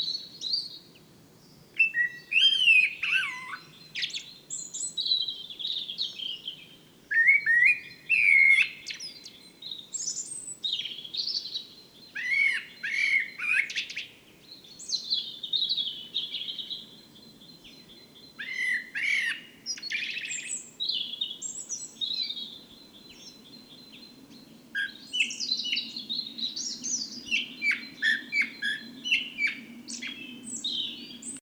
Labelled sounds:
Common Blackbird (Turdus merula)
- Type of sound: song